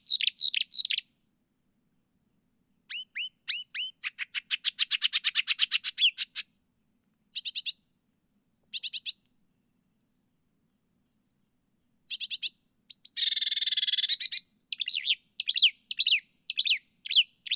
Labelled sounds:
Marsh Warbler (Acrocephalus palustris)
- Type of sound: song